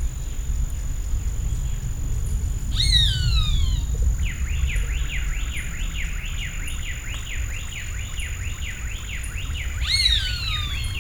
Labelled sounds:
Roadside Hawk (Rupornis magnirostris)
- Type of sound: song